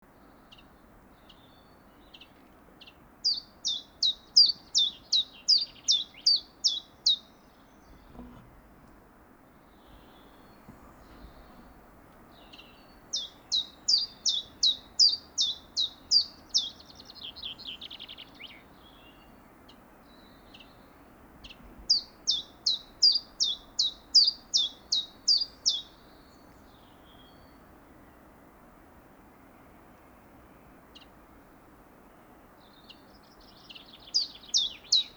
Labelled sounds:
Common Chiffchaff (Phylloscopus collybita)
- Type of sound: song
- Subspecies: collybita
- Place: Val-Maravel, Drome, Rhone-Alpes, France
- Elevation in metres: 850
- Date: 2013-05-12 07:30